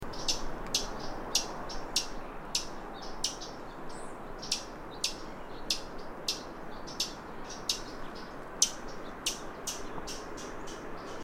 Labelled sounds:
Sooty Fox Sparrow (Passerella unalaschcensis)
- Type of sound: call
- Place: Swan Lake, Victoria, Vancouver Island, BC, Canada
- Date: 2012-10-02 09:19